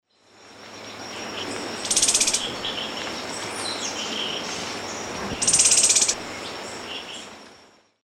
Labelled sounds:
Foothill Stipplethroat (Epinecrophylla spodionota)
- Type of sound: call
- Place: Napo: km 11.6 Narupa-Loreto road, Ecuador
- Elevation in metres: 1350
- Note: Moore et al. 2013: Bird Sounds of Ecuador DVD Group of 3-4 birds